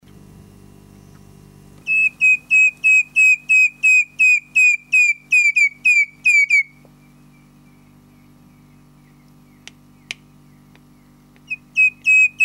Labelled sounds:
Red-crested Korhaan (Lophotis ruficrista)
- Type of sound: call
- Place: Suvati swamp, Botswana
- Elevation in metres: 1000
- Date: 2008-10-16 08:00